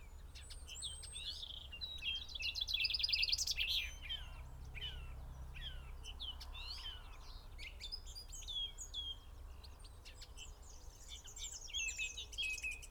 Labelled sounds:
Common Chaffinch (Fringilla coelebs)
- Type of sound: song